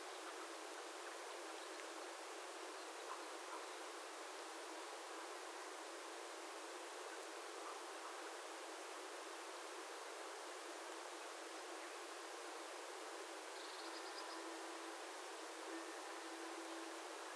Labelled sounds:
Eurasian Jay (Garrulus glandarius)